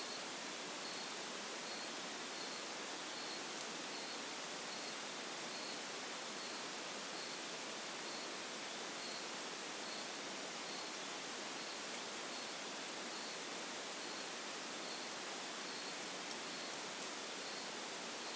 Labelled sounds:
Great Horned Owl (Bubo virginianus)
- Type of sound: song